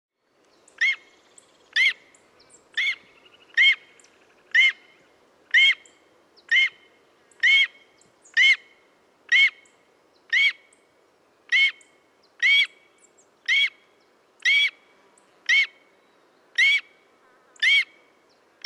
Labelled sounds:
Spot-winged Falconet (Spiziapteryx circumcincta)
- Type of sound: call
- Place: North-east of Taco Pozo, Chaco, Argentina
- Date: 2013-10-23 09:00